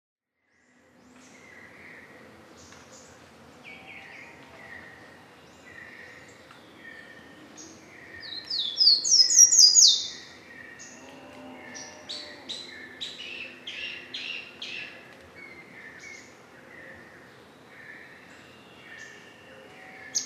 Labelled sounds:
Golden-crowned Warbler (Basileuterus culicivorus)
- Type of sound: song
- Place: Sinop, Mato Grosso, Brazil
- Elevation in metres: 360
- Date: 2016-08-01 08:30